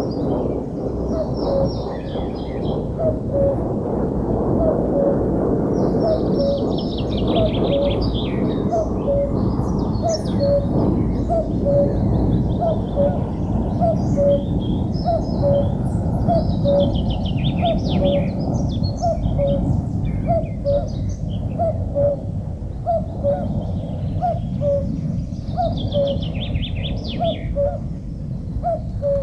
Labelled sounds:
Common Cuckoo (Cuculus canorus)
- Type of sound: song